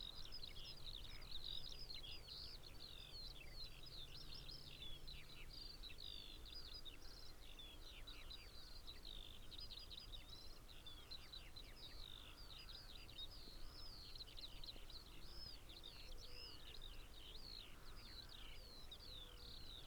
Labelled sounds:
Eurasian Skylark (Alauda arvensis)
- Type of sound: song